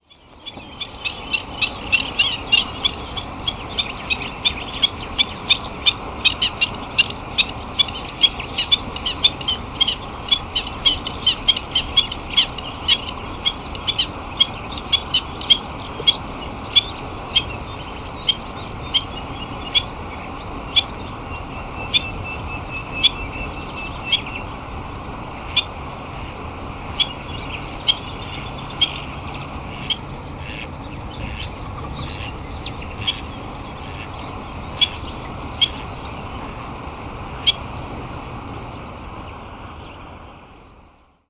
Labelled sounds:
Black-winged Stilt (Himantopus himantopus)
- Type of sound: call
- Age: adult
- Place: Lonate Pozzolo, Provincia di Varese, Lombardia, Italy
- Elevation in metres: 190
- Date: 2021-05-16 11:34